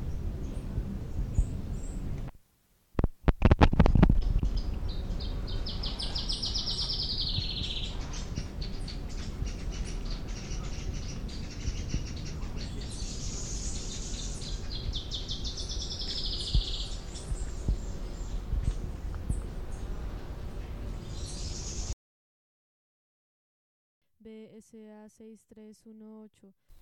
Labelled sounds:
Black-crested Warbler (Myiothlypis nigrocristata)